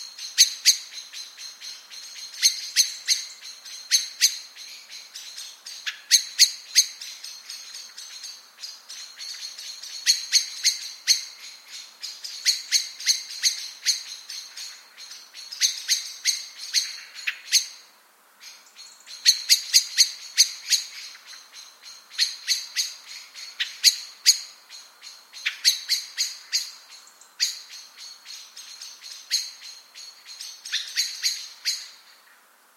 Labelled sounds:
Common Blackbird (Turdus merula)
- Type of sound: call